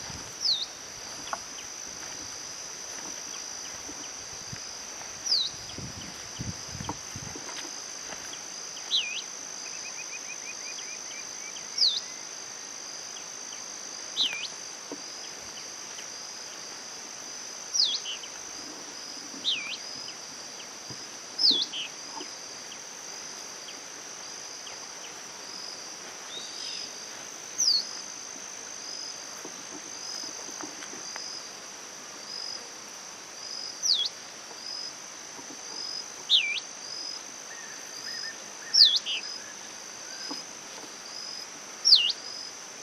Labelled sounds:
Greenish Elaenia (Myiopagis viridicata)
- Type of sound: song
- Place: Monte Alegre Rio Paranã-Comunidade Sucuri-Bocão, Brazil
- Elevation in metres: 340
- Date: 2023-04-11 6:11